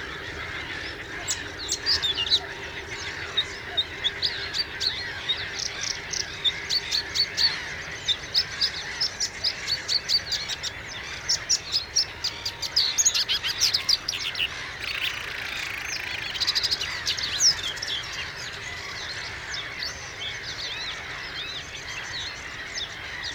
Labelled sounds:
Paddyfield Warbler (Acrocephalus agricola)
- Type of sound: song